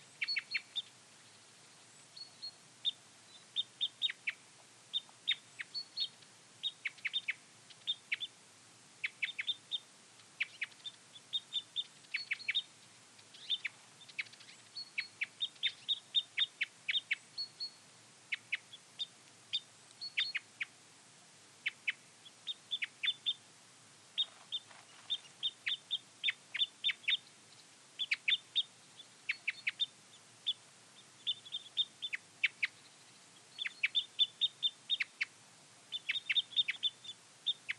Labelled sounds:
Parrot Crossbill (Loxia pytyopsittacus)